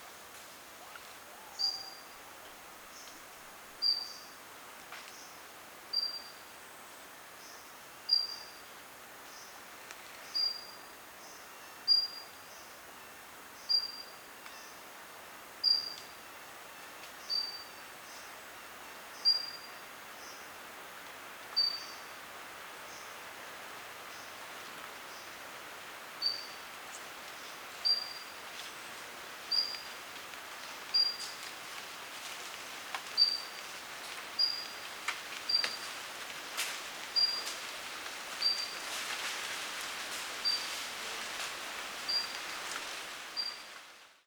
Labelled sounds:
Sakhalin Leaf Warbler (Phylloscopus borealoides)
- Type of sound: call